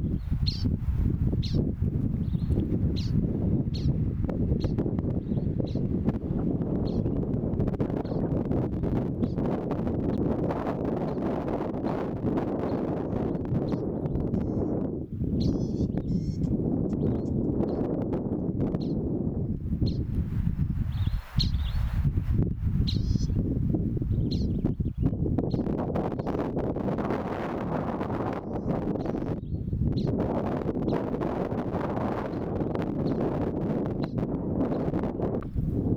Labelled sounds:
Lazy Cisticola (Cisticola aberrans)
- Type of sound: call